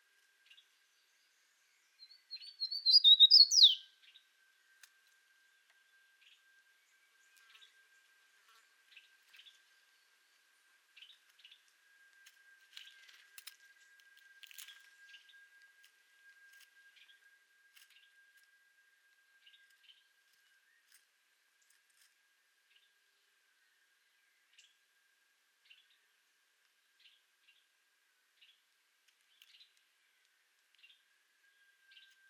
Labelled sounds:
Fan-tailed Warbler (Basileuterus lachrymosus)